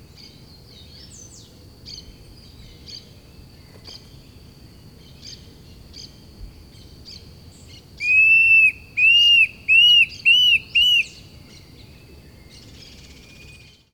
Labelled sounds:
Tufted Antshrike (Mackenziaena severa)
- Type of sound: song